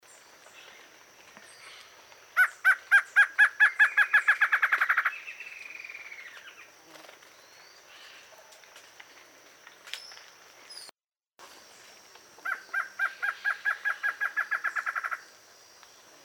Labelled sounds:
Sooretama Slaty Antshrike (Thamnophilus ambiguus)
- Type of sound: song
- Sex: male
- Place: Reserva Natural da Vale do Rio Doce, ES, Brazil
- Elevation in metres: 40
- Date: 2004-03-15 07:17